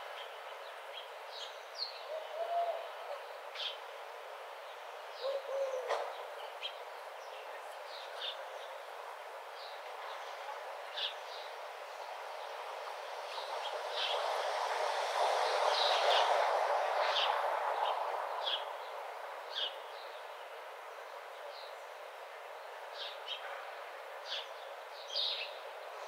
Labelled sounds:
House Sparrow (Passer domesticus)